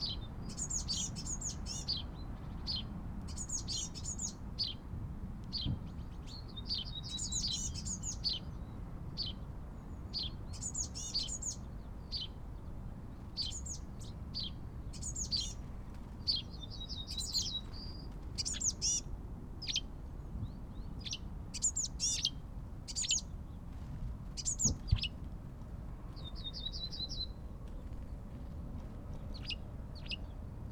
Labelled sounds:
Eurasian Blue Tit (Cyanistes caeruleus)
- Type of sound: call